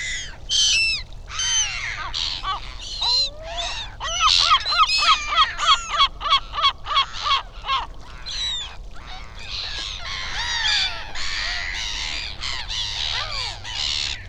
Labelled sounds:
Black-headed Gull (Chroicocephalus ridibundus)
- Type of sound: Different vocalizations